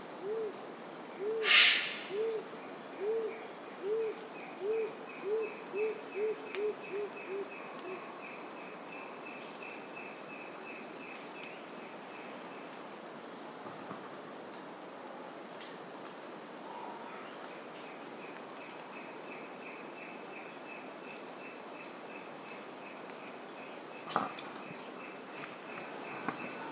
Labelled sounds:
Western Parotia (Parotia sefilata)
- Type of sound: call